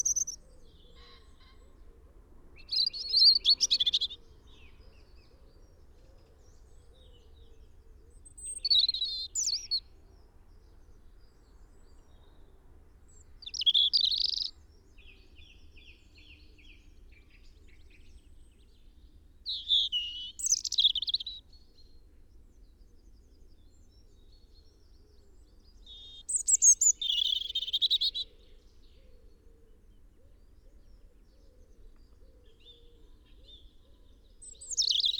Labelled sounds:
European Robin (Erithacus rubecula)
- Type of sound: song
- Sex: male
- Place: Ryedale District (near West Lutton), North Yorkshire, England, United Kingdom
- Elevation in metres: 90
- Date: 2014-03-24 07:02
- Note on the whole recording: Robin song ... not filtered ... parabolic